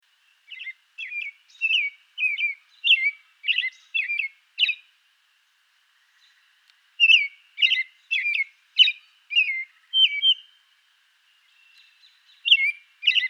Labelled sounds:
American Robin (Turdus migratorius)
- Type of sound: call
- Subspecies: migratorius
- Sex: male
- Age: adult
- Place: Tawas Point State Park (near East Tawas), Iosco County, Michigan, United States
- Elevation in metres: 180
- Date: 2023-05-16 21:10
- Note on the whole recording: vesper song, ending because of the imperative of chasing another bird off; interval shortened at 2:14, vesper calling